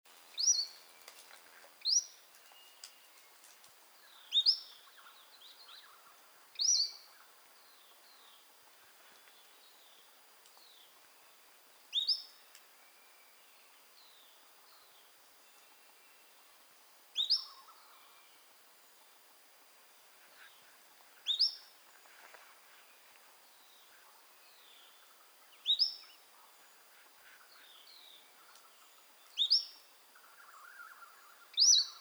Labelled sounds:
Cordilleran Flycatcher (Empidonax occidentalis)
- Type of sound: song
- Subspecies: hellmayri
- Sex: male
- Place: South Fork Cave Creek Canyon, Chiricahua Mountains, Cochise County, Arizona, United States
- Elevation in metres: 1700
- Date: 2011-06-26 06:41
- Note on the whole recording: First recording of this individual; mpns, with song phrases inserted as well, not quite like dawn song, but song